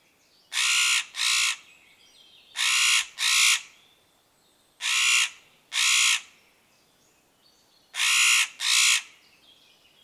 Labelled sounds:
Spotted Nutcracker (Nucifraga caryocatactes)
- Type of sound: call